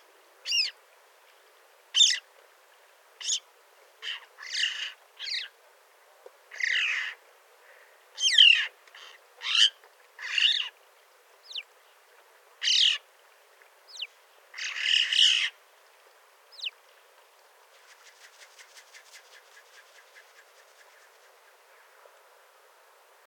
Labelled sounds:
Alpine Chough (Pyrrhocorax graculus)
- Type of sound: song